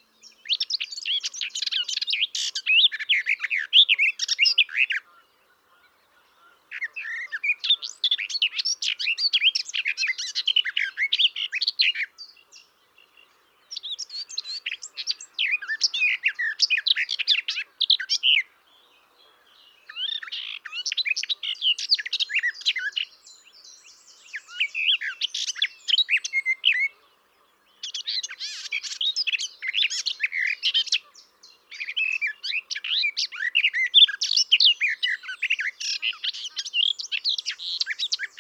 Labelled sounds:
Garden Warbler (Sylvia borin)
- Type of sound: song